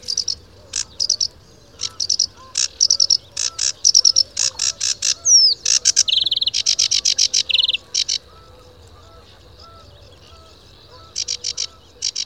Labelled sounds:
Sedge Warbler (Acrocephalus schoenobaenus)
- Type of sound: song